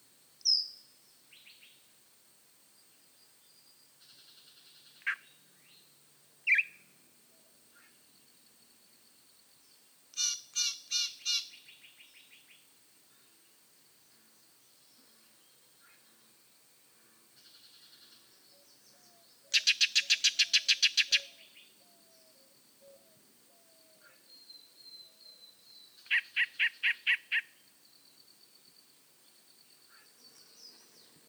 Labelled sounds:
Yellow-breasted Chat (Icteria virens)
- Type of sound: song